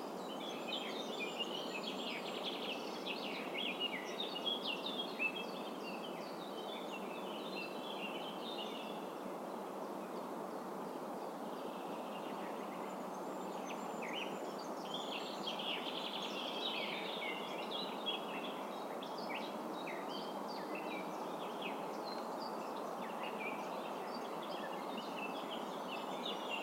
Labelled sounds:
Eurasian Blackcap (Sylvia atricapilla)
- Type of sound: song